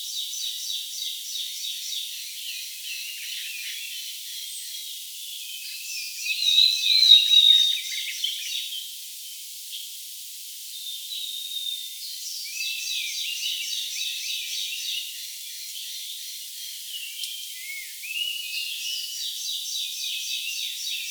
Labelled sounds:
Swynnerton's Robin (Swynnertonia swynnertoni)
- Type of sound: song